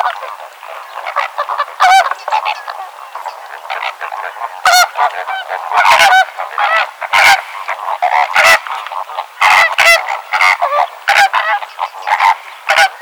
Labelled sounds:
Greater Flamingo (Phoenicopterus roseus)
- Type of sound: alarm call, call
- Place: Saintes-Maries-de-la-Mer, Bouches-du-Rhône, Provence-Alpes-Côte d'Azur, France
- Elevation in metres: 0
- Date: 2017-02-26 17:00